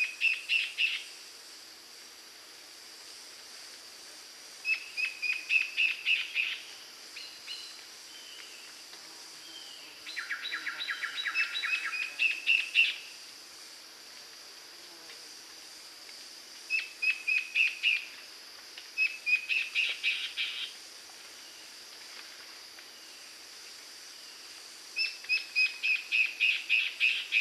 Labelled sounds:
Yellow-breasted Warbling Antbird (Hypocnemis subflava)
- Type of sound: call, song
- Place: Parque Estadual Chandless, Santa Rosa do Purus, Acre, Brazil
- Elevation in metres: 220
- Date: 2008-08-08 16:30